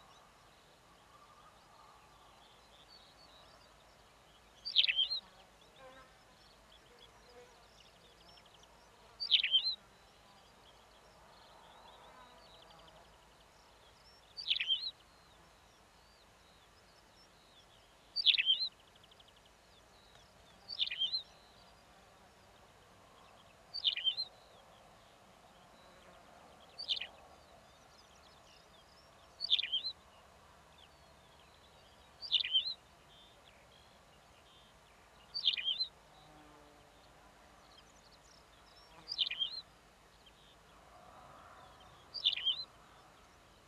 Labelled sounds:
Tawny Pipit (Anthus campestris)
- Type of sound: song